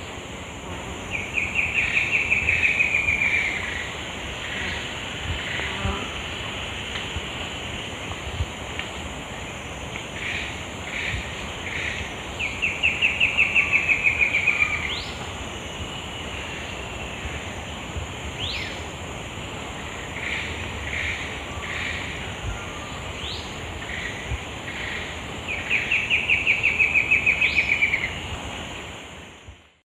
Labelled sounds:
Moustached Antwren (Myrmotherula ignota)
- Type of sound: song